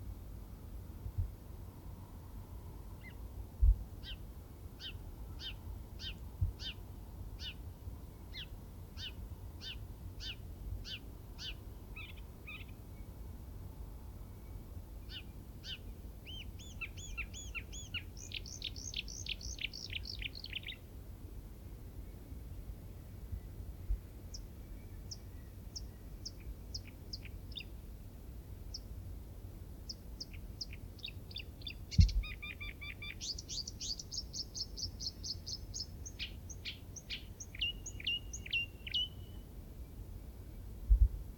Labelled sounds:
Marsh Warbler (Acrocephalus palustris)
- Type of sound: song